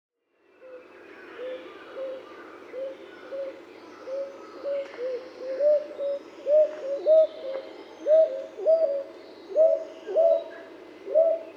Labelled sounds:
Northern Boobook (Ninox japonica)
- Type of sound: song
- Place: Tairo-Ike, Miyakejima, Japan
- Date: 2015-05-21 18:00